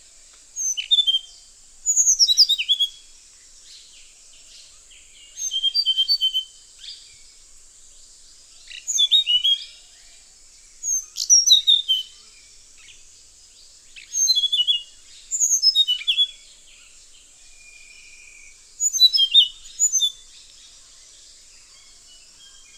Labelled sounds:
Blue-throated Blue Flycatcher (Cyornis rubeculoides)
- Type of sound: song